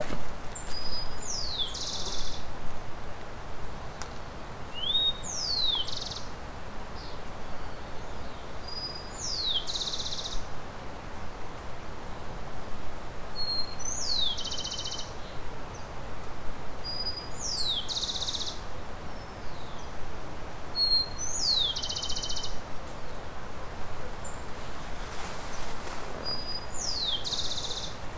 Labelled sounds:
Rufous-collared Sparrow (Zonotrichia capensis)
- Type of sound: song
- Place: Reserva San Rafael, Vereda La Aguadita, Fusafasugá, Cundinamarca, Colombia
- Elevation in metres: 2000
- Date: 2015-05-09 09:47
- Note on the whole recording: One bird singing perched in a shrub. Distance: 10 m to mic. ID accurancy: 100%. Habitat: Pasture with shrubs. Code: 150509_2375. TASCAM DR 100 MKII with internal mic